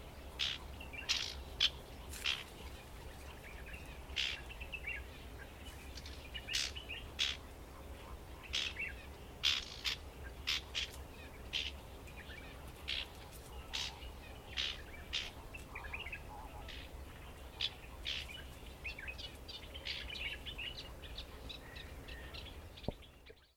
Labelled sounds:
Eurasian Reed Warbler (Acrocephalus scirpaceus)
- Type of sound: call